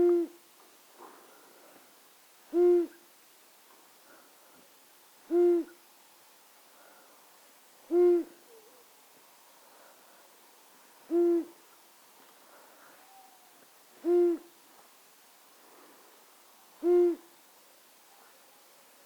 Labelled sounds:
Long-eared Owl (Asio otus)
- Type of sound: song